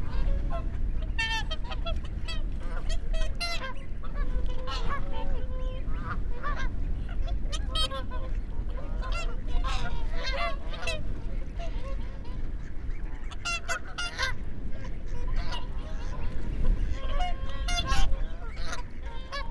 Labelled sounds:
Whooper Swan (Cygnus cygnus)